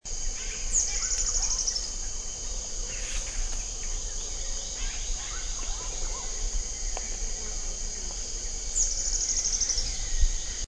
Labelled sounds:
Ornate Stipplethroat (Epinecrophylla ornata)
- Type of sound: song
- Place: Tucuruí dam, left margin of the lake, state of Pará, Brazil
- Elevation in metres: 50
- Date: 2006-08-10 08:00